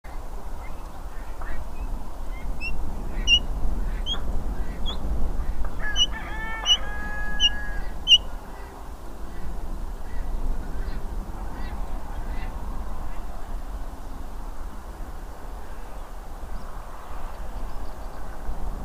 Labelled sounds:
Black-winged Kite (Elanus caeruleus)
- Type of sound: call, flight call
- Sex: female, male
- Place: espartinas, sevilla, andalucía, Spain
- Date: 2017-01-07